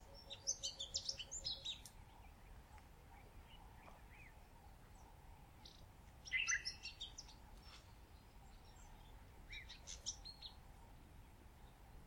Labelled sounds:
Ashy Flycatcher (Muscicapa caerulescens)
- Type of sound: song
- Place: Manyoni, Singida, Tanzania
- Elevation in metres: 1300
- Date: 2014-07-05 07:20